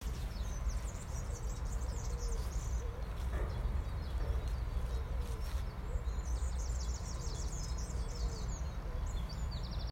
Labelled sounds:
European Serin (Serinus serinus)
- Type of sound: song
- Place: Aarhus, Aarhus, Central Denmark Region, Denmark
- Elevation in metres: 30
- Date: 2020-03-31 07:50